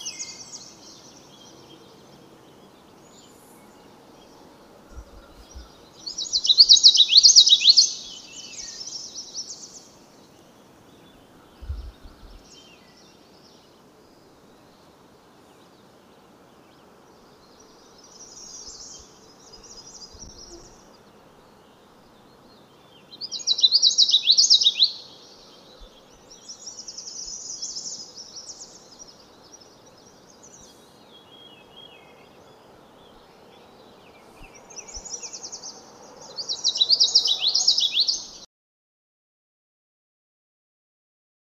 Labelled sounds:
Common Yellowthroat (Geothlypis trichas)
- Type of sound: song